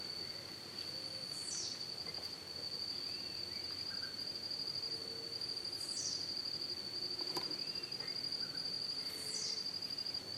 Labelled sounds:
Blue-black Grassquit (Volatinia jacarina)
- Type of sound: song
- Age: adult
- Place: Caturaí-Goiás Rio dos peixes, Brazil
- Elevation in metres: 700
- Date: 2023-05-09 8:46
- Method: in the hand